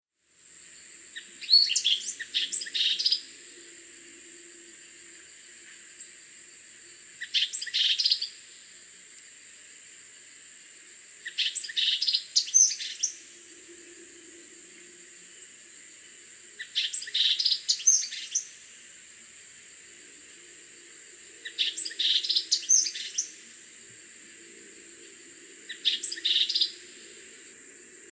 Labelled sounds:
Olive-backed Euphonia (Euphonia gouldi)
- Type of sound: song
- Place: La Selva biological station, Heredia, Costa Rica
- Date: 2010-03-13 17:15